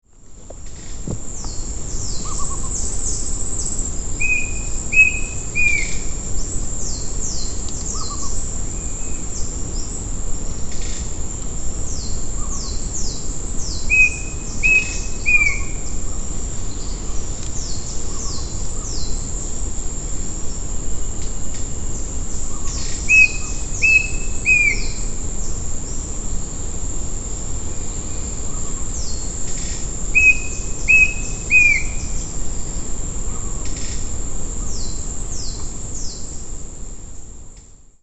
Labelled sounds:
Chestnut-backed Antbird (Poliocrania exsul)
- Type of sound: song
- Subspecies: cassini
- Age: adult
- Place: Cimitarra, Santander, Colombia
- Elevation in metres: 110
- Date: 2020-08-09 11:30